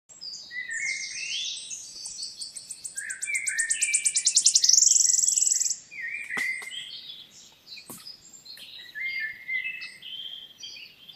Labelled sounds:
Wood Warbler (Phylloscopus sibilatrix)
- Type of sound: song
- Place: Oder-Spree (near Grunow-Dammendorf), Brandenburg, Germany
- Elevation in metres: 100
- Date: 2018-05-26 05:17